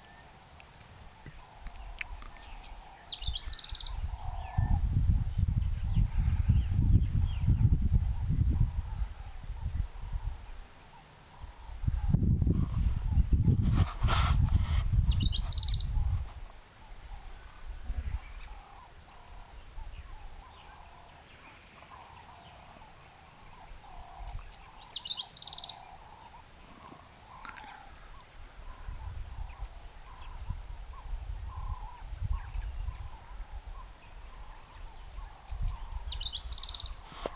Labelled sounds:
White-bellied Sunbird (Cinnyris talatala)
- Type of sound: call